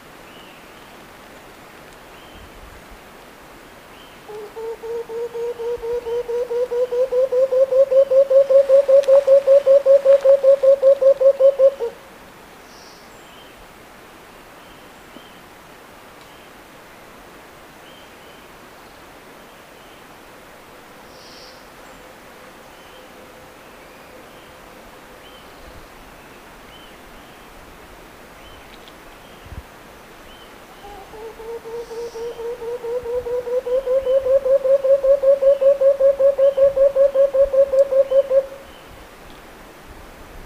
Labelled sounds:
Chestnut-throated Huet-huet (Pteroptochos castaneus)
- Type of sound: song